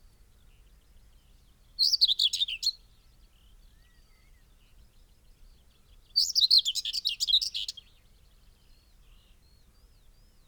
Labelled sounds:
Common Whitethroat (Curruca communis)
- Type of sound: song